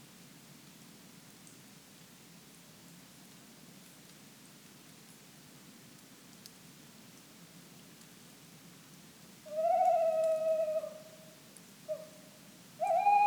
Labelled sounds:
Tawny Owl (Strix aluco)
- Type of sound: song